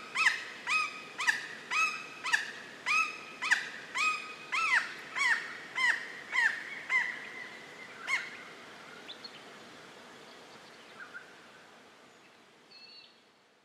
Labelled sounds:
Noisy Friarbird (Philemon corniculatus)